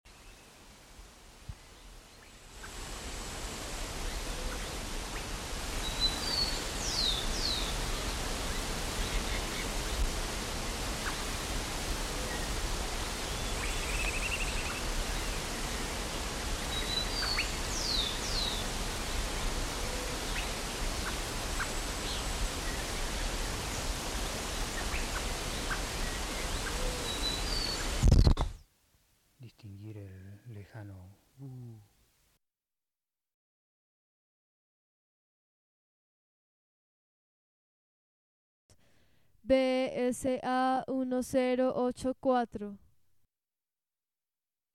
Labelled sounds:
Rufous-collared Sparrow (Zonotrichia capensis)